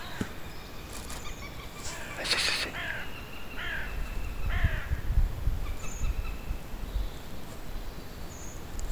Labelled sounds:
Northern Goshawk (Accipiter gentilis)
- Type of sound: call
- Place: Jelsi, Province of Campobasso, Molise, Italy
- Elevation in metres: 650
- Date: 2021-04-25 11:00